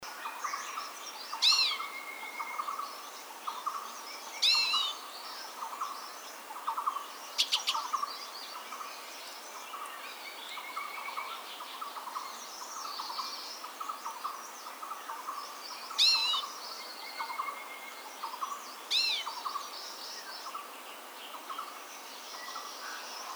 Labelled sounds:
Vietnamese Greenfinch (Chloris monguilloti)
- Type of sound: call
- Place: east of Ho Tuyen Lam Lake, Dalat Plateau, Lam Ha District, Lâm Đồng, Vietnam
- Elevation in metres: 1500
- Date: 2014-03-08 06:40